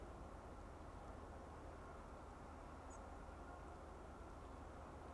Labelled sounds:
Spotted Flycatcher (Muscicapa striata)
- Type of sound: nocturnal flight call
- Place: Kabeltromlebakken, Grenen, Skagen, Fredrikshavn Kommune, Denmark
- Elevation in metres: 0
- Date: 2020-09-16 01:59
- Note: Recorded with Olympus LS-P4 and Primo EM-172 microphones Filters used : High-pass filter 1500 Hz -12dB, Fade in, Fade out, Amplify +12 dB